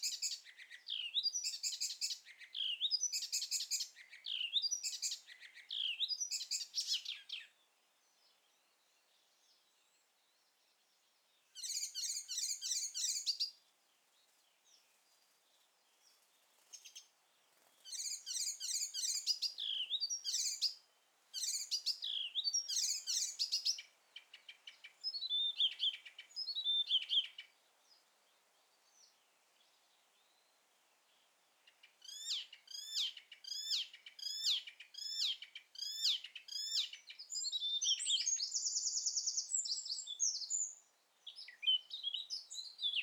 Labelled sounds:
Icterine Warbler (Hippolais icterina)
- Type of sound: song